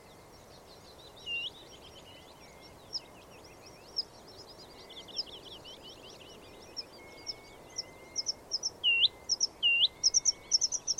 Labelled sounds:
Bluethroat (Luscinia svecica)
- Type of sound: song